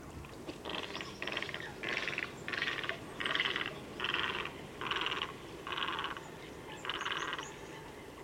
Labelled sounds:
Great Egret (Ardea alba)
- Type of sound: alarm call, flight call
- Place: Saint-Jean-le-Thomas, Manche, Normandie, France
- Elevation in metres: 10
- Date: 2022-01-28 15:30